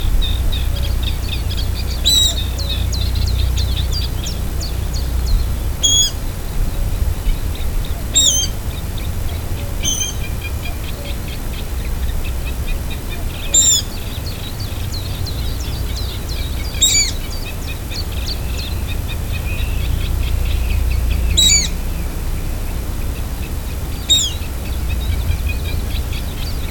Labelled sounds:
Water Rail (Rallus aquaticus)
- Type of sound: Artefacts, call
- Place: Réserve Naturelle Ornithologique de Ploegsteert (near Comines-Warneton), Hainaut, Région Wallonne, Belgium
- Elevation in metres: 10
- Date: 2020-05-17 11:40
- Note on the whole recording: AUDACITY : j'ai ôté les passages trop bruyants (artefacts). CIRCONSTANCES : Un adulte repéré et ensuite les vocalises se poursuivent dans la roselière (un adulte et un juvénile ?)